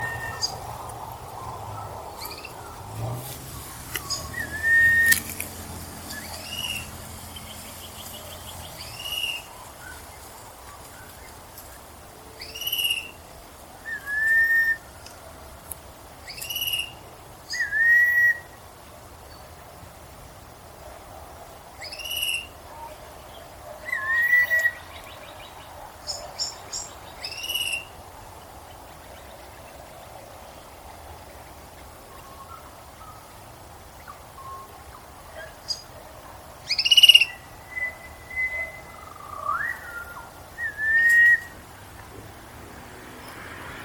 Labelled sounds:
Fan-tailed Cuckoo (Cacomantis flabelliformis)
- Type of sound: call
- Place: Indigiscapes, Redland, Qld, Australia
- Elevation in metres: 55
- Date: 2009-07-01
- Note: whistle and churring calls, two birds dueting (?) in undergrowth